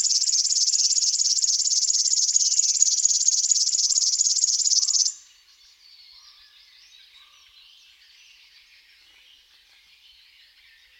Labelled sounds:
River Warbler (Locustella fluviatilis)
- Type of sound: song